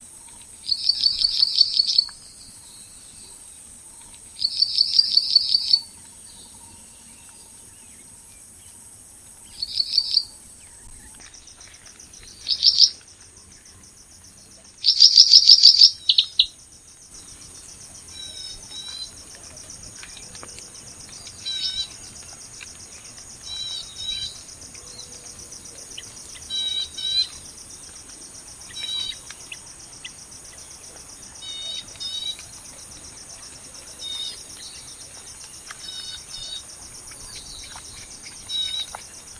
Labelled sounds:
Plain Prinia (Prinia inornata)
- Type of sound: song
- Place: Sigiriya forest, Sri Lanka
- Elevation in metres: 200
- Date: 2014-12-11 16:00